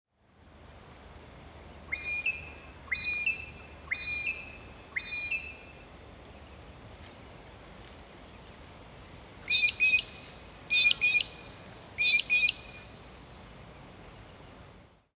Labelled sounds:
Magpie-lark (Grallina cyanoleuca)
- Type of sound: song
- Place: Boonooroo, Fraser Coast Regional, Queensland, Australia
- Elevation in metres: 0
- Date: 2022-02-20 08:30